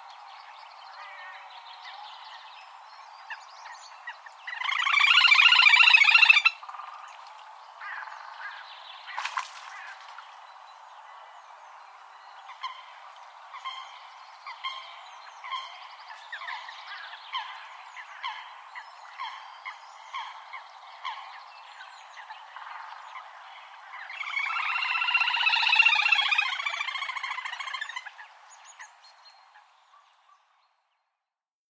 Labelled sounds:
Little Grebe (Tachybaptus ruficollis)
- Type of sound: song